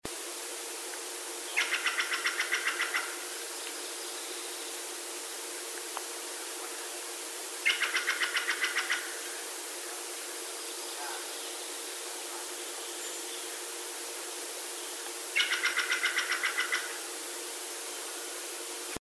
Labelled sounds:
Steller's Jay (Cyanocitta stelleri)
- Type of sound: call
- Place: Rustler Park, Chiricahua Mountains, Cochise County, Arizona, United States
- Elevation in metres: 2600
- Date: 1990-07-09
- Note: Natural calls from a bird in ponderosa pine-fir forest